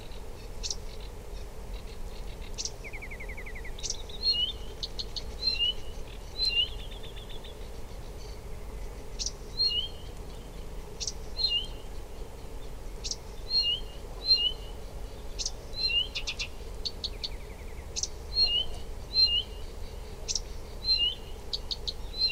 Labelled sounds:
Blyth's Reed Warbler (Acrocephalus dumetorum)